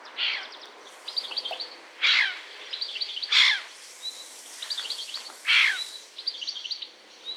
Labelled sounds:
Black-headed Gull (Chroicocephalus ridibundus)
- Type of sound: call
- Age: juvenile
- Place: Guzargues, Hérault, Occitanie, France
- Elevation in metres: 160
- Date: 2017-07-01 18:00